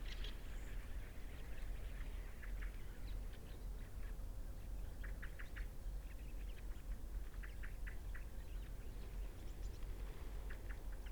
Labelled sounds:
Fieldfare (Turdus pilaris)